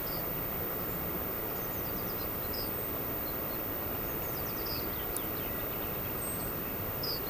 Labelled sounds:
Yellowhammer (Emberiza citrinella)
- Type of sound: call
- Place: Emsland (near Geeste), Lower Saxony, Germany
- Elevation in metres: 10
- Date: 2023-03-18 16:44
- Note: "tsiss"-calls of Emberiza citrinella